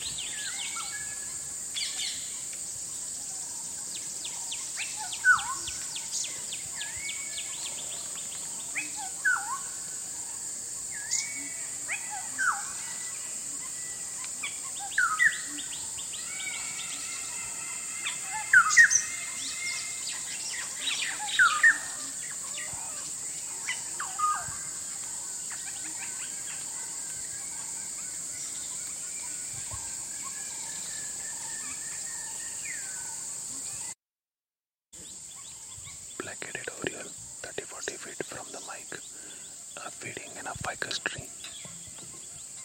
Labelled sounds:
Black-hooded Oriole (Oriolus xanthornus)
- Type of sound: song
- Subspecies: maderaspatanus
- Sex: male
- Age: adult
- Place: Pench NP, Seoni, Madhya Pradesh, India
- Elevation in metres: 460
- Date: 2011-05-28 06:30